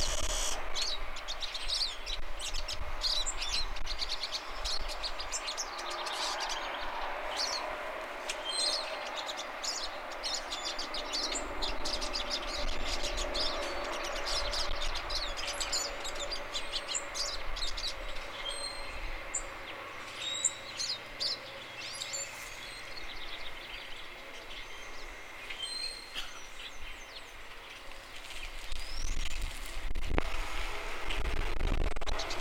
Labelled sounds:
Pine Siskin (Spinus pinus)
- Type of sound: song